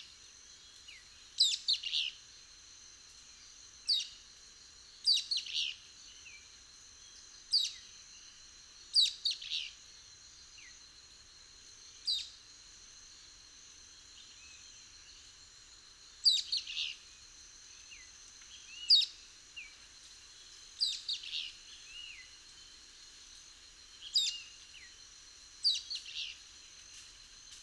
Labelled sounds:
Social Flycatcher (Myiozetetes similis)
- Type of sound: dawn song